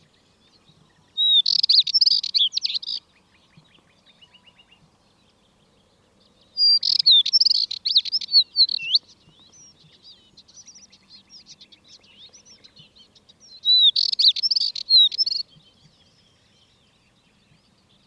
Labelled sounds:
Spectacled Warbler (Curruca conspicillata)
- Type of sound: song
- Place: Province de Boulemane, Fès-Meknès, Morocco
- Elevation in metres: 850
- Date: 2019-05-05 06:20